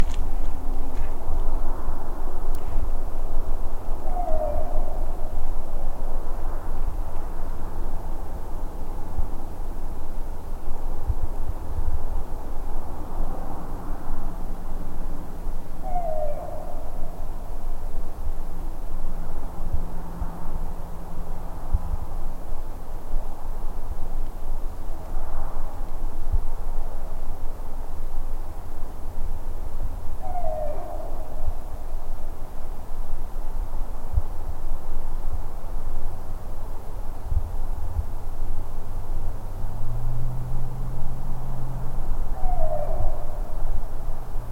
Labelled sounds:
Barred Owl (Strix varia)
- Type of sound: call
- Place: Blake Road, Sidney, Kennebec County, Maine, United States
- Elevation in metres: 110
- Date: 2015-12-26 17:24